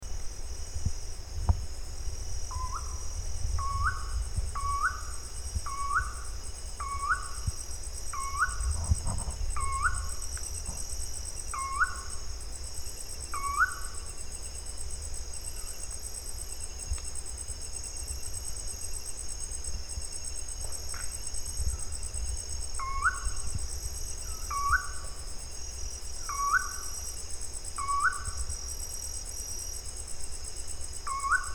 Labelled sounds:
Short-tailed Nighthawk (Lurocalis semitorquatus)
- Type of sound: song
- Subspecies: nattererii
- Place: Forestal Belga (Cruce Caballero), San Pedro, Misiones, Argentina
- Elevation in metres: 420
- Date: 2019-10-11 10:00